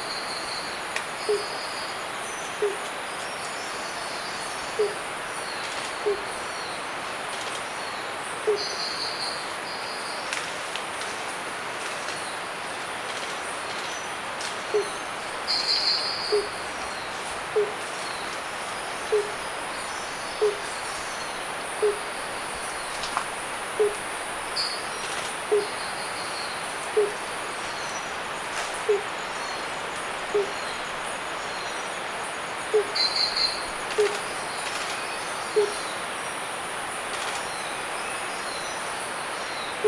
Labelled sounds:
Short-legged Ground Roller (Brachypteracias leptosomus)
- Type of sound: song